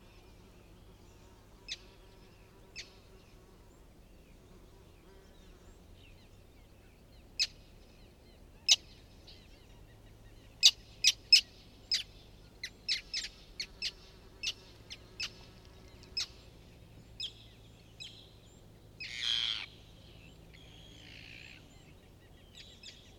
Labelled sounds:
Arctic Tern (Sterna paradisaea)